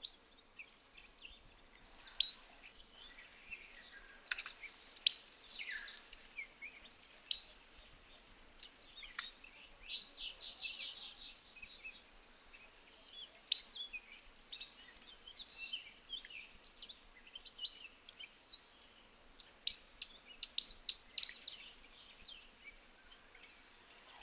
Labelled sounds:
Baglafecht Weaver (Ploceus baglafecht)